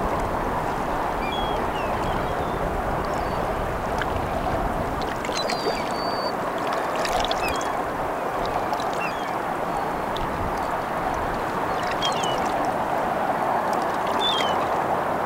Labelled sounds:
Ring-billed Gull (Larus delawarensis)
- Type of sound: call